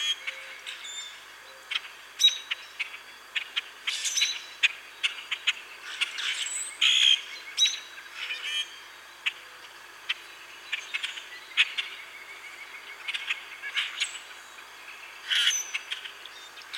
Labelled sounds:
Common Grackle (Quiscalus quiscula)